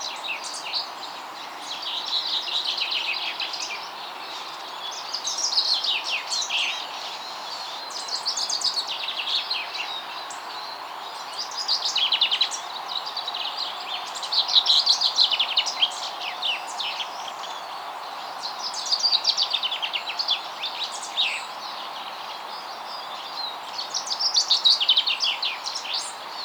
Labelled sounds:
Common Chaffinch (Fringilla coelebs)